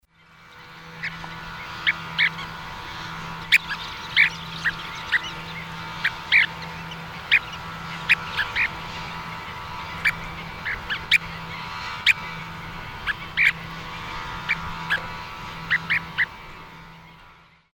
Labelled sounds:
Snowy Plover (Charadrius nivosus)
- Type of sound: call, calls
- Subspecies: occidentalis
- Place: Guayas: "Ecuasal", near Salinas, Santa Elena Peninsula, Ecuador
- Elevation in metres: 10